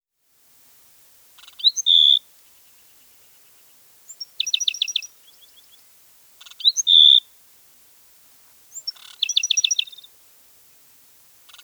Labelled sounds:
Black-throated Sparrow (Amphispiza bilineata)
- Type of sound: song
- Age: adult
- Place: W Brown Bear Canyon Rd, Pima County, Arizona, United States
- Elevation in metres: 1100
- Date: 2022-05-07 04:42
- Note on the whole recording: very early morning, still too dark to see well, dawn song?